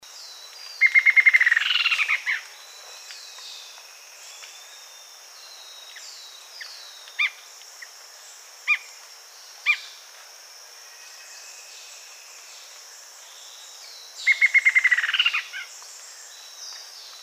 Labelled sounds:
Rusty-winged Antwren (Herpsilochmus frater)
- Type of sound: song
- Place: Cristalino Jungle Lodge, MT, Brazil
- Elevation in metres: 250
- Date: 2009-08-20 08:50